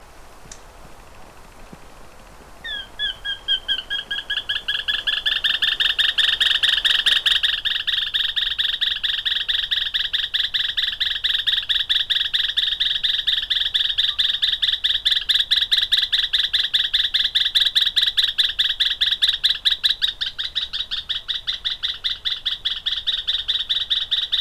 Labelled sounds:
Merida Tapaculo (Scytalopus meridanus)
- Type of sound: song
- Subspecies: fuscicauda
- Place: Guaramacal NP, Trujillo, Venezuela
- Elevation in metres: 1600
- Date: 1997-12-30 09:00
- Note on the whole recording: ID certainty 100%. (Archiv. tape 64 side A track 22 seq. A)